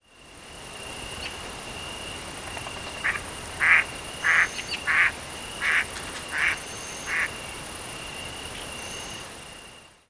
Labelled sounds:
Mallard (Anas platyrhynchos)
- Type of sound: flight call
- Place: Marjal dels Moros (Sagunt), Valencia, Comunidad Valenciana, Spain
- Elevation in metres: 0
- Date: 2020-06-10 21:38